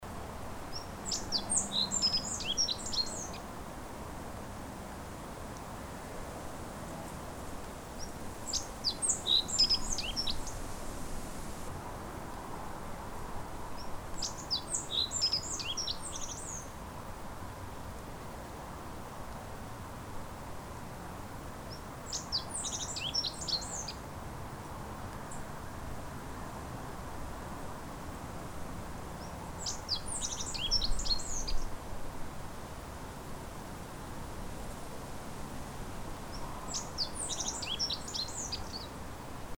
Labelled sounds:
Rock Bunting (Emberiza cia)
- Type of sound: song
- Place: Vác, Váci, Pest County, Hungary
- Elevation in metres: 380
- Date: 2016-07-09 09:21
- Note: I have cut out an about ten-second long noisy bit after the second song phrase. The bird was singing from a tree in a xerophilous forest between a cliff and a big quarry